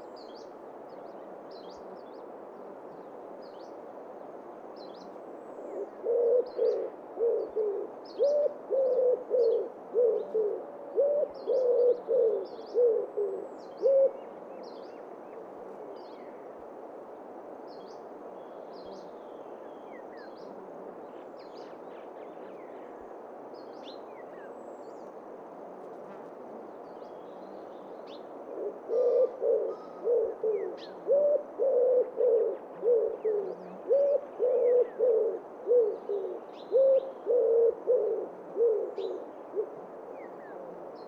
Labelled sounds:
Common Wood Pigeon (Columba palumbus)
- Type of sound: song